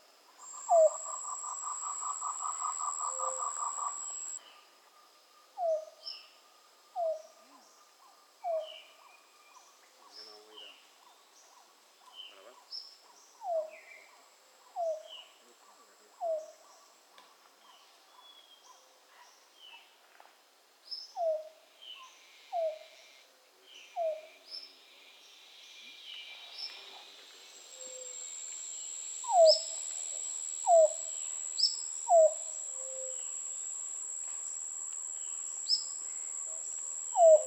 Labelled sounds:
Amazonian Antpitta (Hylopezus berlepschi)
- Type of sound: song